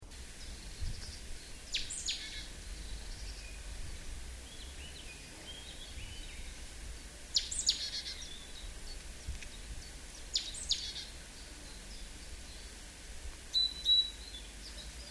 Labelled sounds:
Great Tit (Parus major)
- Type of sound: call
- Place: Vouillé, Vienne, Aquitaine-Limousin-Poitou-Charentes, France
- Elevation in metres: 140
- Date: 2016-04-18 14:30